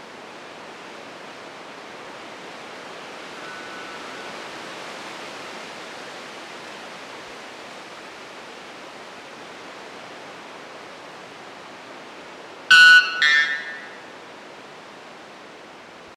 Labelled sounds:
White Bellbird (Procnias albus)
- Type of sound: song